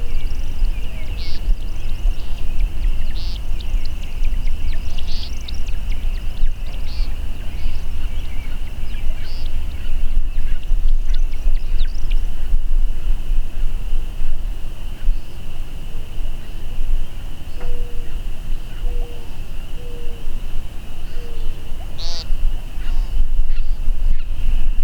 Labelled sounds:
American Woodcock (Scolopax minor)